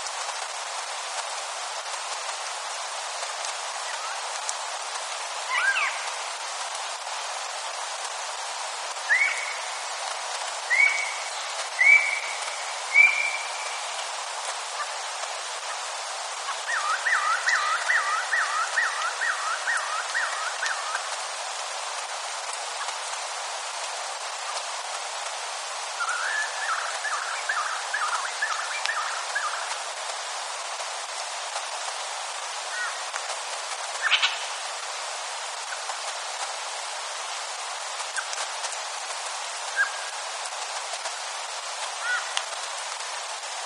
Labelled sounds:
Canada Jay (Perisoreus canadensis)
- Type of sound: call